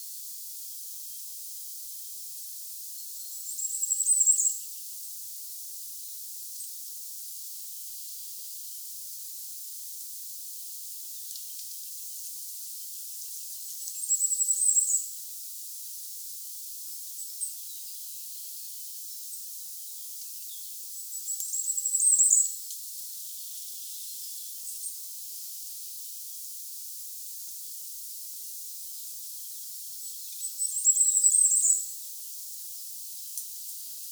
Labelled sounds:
Common Firecrest (Regulus ignicapilla)
- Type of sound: song